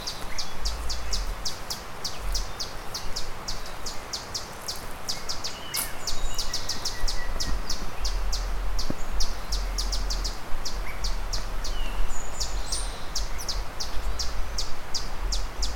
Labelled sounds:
Rufous-capped Brushfinch (Atlapetes pileatus)
- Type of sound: alarm call
- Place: Senguio, Michoacán, Mexico
- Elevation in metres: 2500
- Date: 2019-03-07 18:00